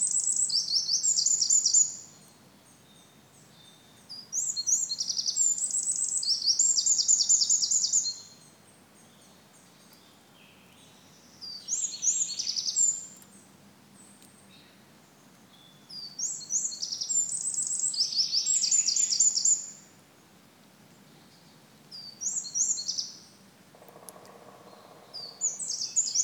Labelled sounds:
Eurasian Wren (Troglodytes troglodytes)
- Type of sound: song